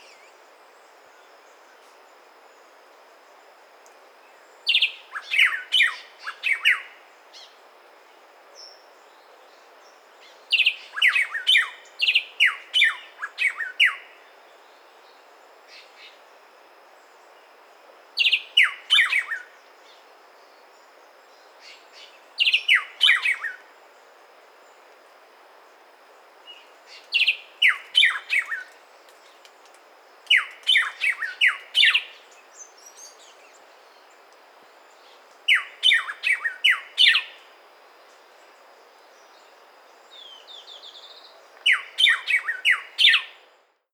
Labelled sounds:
Rosy Thrush-tanager (Rhodinocichla rosea)
- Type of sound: song